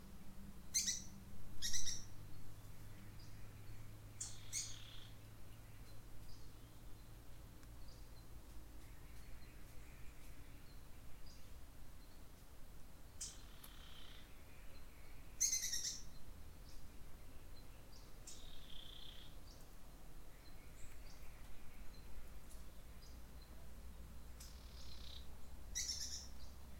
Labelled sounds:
White-throated Spadebill (Platyrinchus mystaceus)
- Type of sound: song
- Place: Botucatu, São Paulo, Brazil
- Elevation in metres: 850
- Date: 2018-05-26 09:30